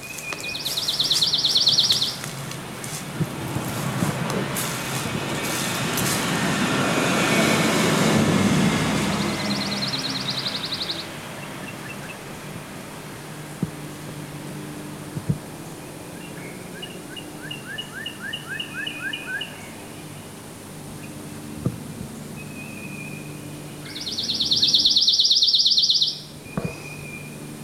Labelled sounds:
Pine Warbler (Setophaga pinus)
- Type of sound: song